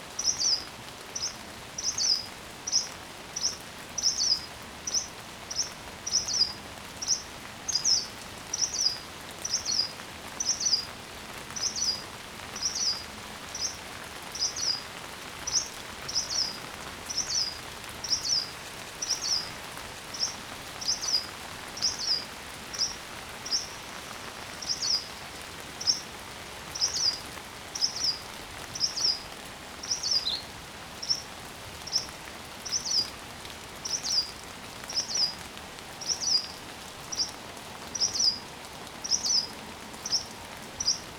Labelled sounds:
Davison's Leaf Warbler (Phylloscopus intensior)
- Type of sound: call